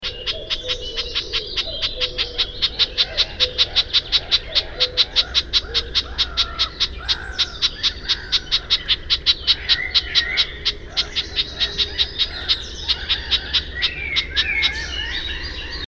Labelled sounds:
Garden Warbler (Sylvia borin)
- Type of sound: alarm call
- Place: Årike fyris (near Uppsala), Uppsala, Uppsala län, Sweden
- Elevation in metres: 0
- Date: 2019-06-01 06:00
- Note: Bird in bushes next to path. Warning when I come too close